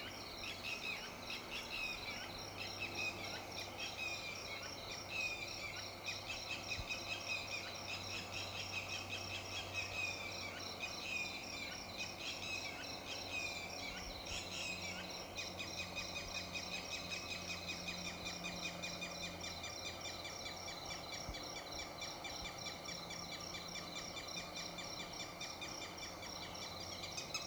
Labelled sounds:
Red-wattled Lapwing (Vanellus indicus)
- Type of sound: alarm call
- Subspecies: atronuchalis
- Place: Nong Sarai, Pak Chong District, Nakhon Ratchasima, Thailand
- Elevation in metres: 440
- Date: 2023-12-26 21:02